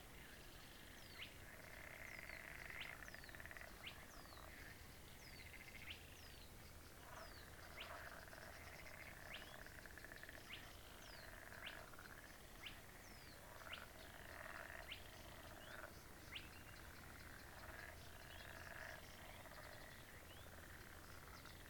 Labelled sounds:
Baillon's Crake (Zapornia pusilla)
- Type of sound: song